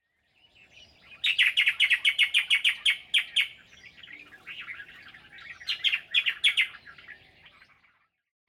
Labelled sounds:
White-browed Bulbul (Pycnonotus luteolus)
- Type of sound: song
- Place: Yala National Park, Buttuwa, Southern Province., Sri Lanka
- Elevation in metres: 10
- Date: 2014-05-27 08:00